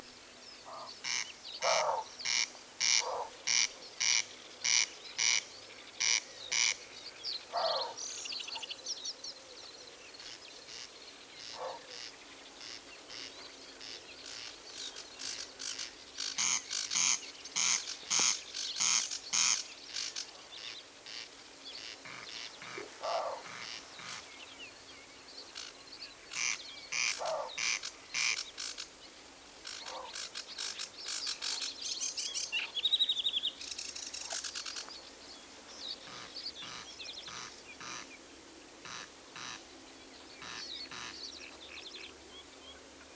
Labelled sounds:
Corn Crake (Crex crex)
- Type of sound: song
- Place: Gmina Suraż (near Samułki Małe), Bielsk County, Podlaskie Voivodeship, Poland
- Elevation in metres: 120
- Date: 2023-05-09 20:00